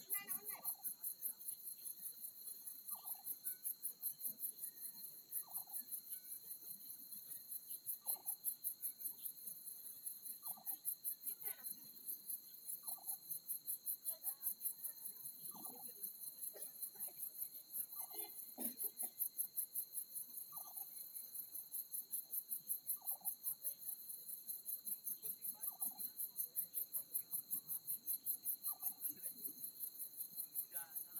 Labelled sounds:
Jerdon's Nightjar (Caprimulgus atripennis)
- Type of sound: song
- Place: Tirupati, Chittoor, Andhra Pradesh, India
- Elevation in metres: 130
- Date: 2020-01-31 18:00